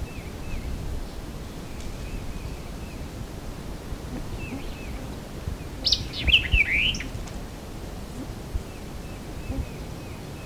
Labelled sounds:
White-eyed Vireo (Vireo griseus)
- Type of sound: song